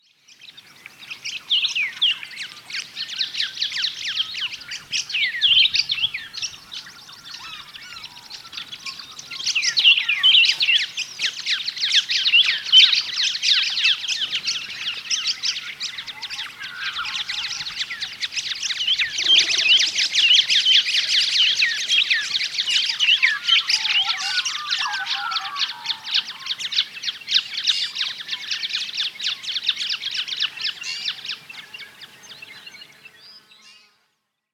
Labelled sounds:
Yellow-plumed Honeyeater (Ptilotula ornata)
- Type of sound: call, song
- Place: Gluepot, South Australia, Australia
- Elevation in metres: 60
- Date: 2016-08-31 06:00
- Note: A small flock of birds calling